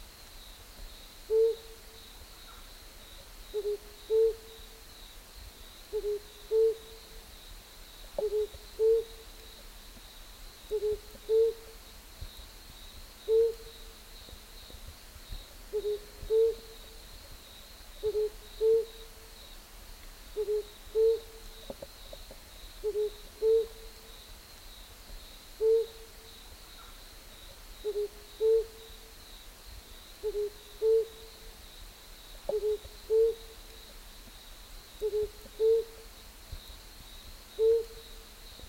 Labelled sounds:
Flammulated Owl (Psiloscops flammeolus)
- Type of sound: call